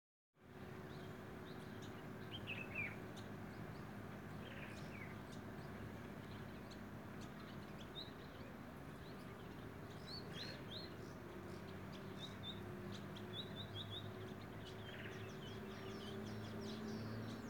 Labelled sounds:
Red-billed Firefinch (Lagonosticta senegala)
- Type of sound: call, song
- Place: Erongo Region, Namibia
- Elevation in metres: 1400
- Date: 2016-08-16 09:00
- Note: Campsite Elephant